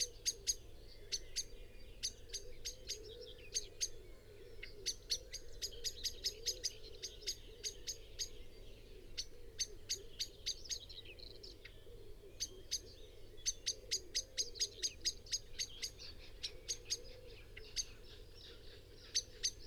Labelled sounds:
Common Blackbird (Turdus merula)